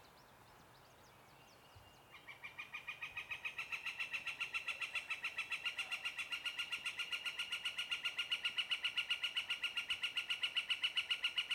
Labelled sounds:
Northern Flicker (Colaptes auratus)
- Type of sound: call